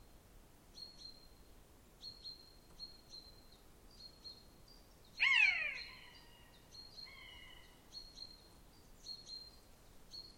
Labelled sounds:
Common Buzzard (Buteo buteo)